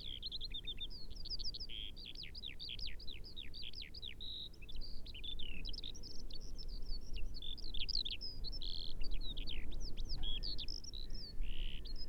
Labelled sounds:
Eurasian Skylark (Alauda arvensis)
- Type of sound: song